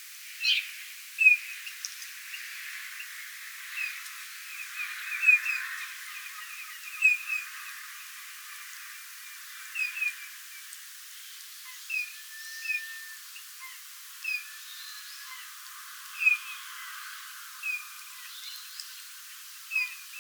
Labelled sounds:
Eurasian Bullfinch (Pyrrhula pyrrhula)
- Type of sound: call